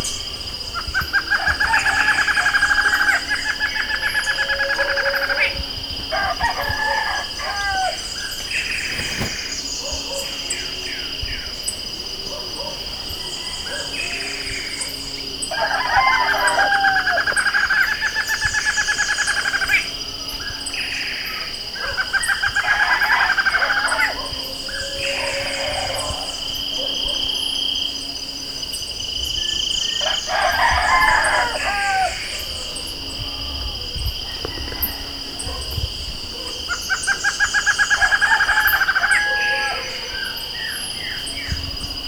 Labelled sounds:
Lined Antshrike (Thamnophilus tenuepunctatus)
- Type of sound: song
- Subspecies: berlepschi
- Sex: female, male
- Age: adult
- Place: Plataforma, San Martin, Peru
- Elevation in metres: 1600
- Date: 2022-11-09 07:00